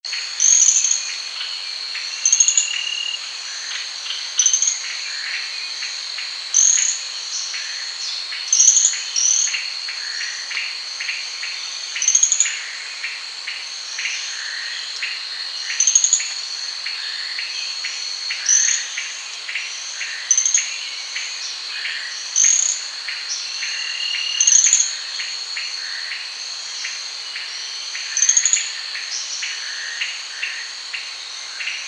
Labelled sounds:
Placid Greenbul (Phyllastrephus placidus)
- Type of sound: call
- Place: Nyumbanitu, Udzungwa Mts, Iringa Region, Tanzania
- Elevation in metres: 1720
- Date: 1992-03-23 06:25
- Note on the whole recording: Not really the song but the notes are part of the song so it is more like call notes